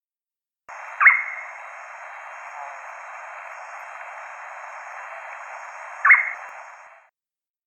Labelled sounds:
Black-faced Antthrush (Formicarius analis)
- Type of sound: call
- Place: BDFFP, Amazonas state, Brazil
- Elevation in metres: 110